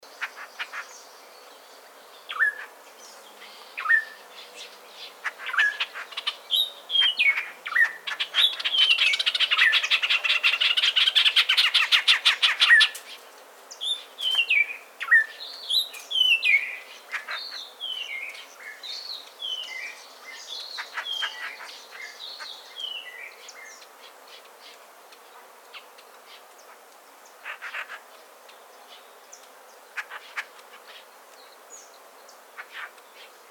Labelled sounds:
Northern Brownbul (Phyllastrephus strepitans)
- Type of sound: call
- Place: Robert's Camp, Lake Baringo, Kenya
- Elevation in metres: 1000
- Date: 2018-11-20 11:21